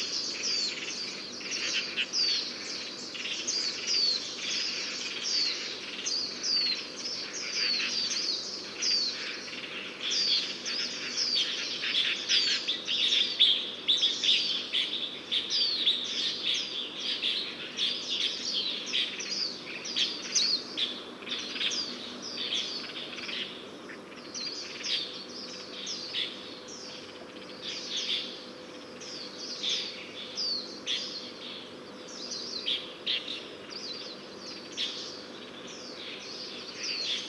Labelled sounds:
Light-vented Bulbul (Pycnonotus sinensis)